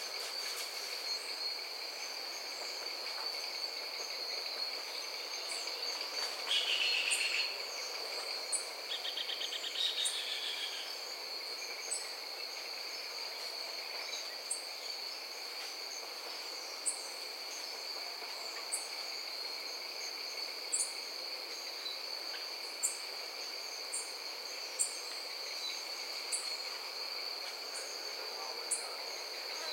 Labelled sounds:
Bananaquit (Coereba flaveola)
- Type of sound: song